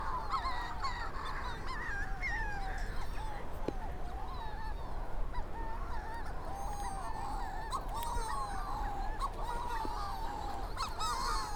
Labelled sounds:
Manx Shearwater (Puffinus puffinus)
- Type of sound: call, flight call
- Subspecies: puffinus
- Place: Marloes and St. Brides, Pembrokeshire, Wales, United Kingdom
- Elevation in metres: 20
- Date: 2016-05-17 23:50